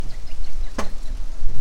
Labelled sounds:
Reeves's Pheasant (Syrmaticus reevesii)
- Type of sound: call
- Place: Dongzhai Nature Reserve, Henan Province, China
- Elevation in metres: 180
- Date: 2017-04-30 07:30
- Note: Contact calls from a chick (one of several) to a female